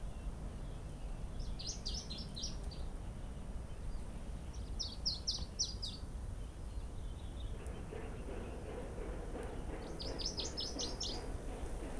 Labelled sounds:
Dusky Warbler (Phylloscopus fuscatus)
- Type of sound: song
- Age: adult
- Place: Xia Men Shi, Fu Jian Sheng, China
- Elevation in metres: 110
- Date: 2023-04-26 07:46